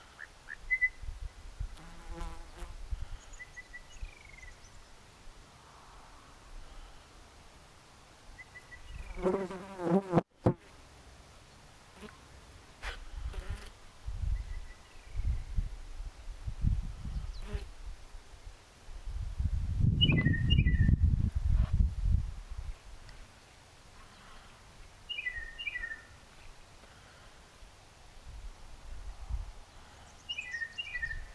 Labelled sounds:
Bokmakierie (Telophorus zeylonus)
- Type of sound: call